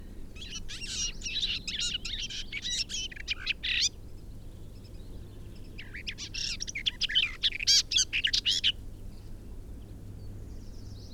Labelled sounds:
Garden Warbler (Sylvia borin)
- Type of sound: song
- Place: Ryedale District (near Helperthorpe), North Yorkshire, England, United Kingdom
- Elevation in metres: 80
- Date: 2011-05-31 04:55